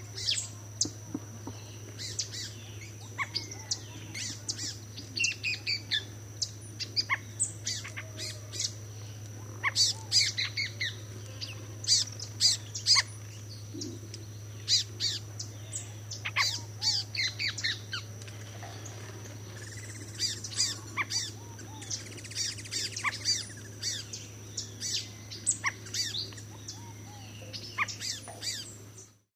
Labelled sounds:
Pompadour Cotinga (Xipholena punicea)
- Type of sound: call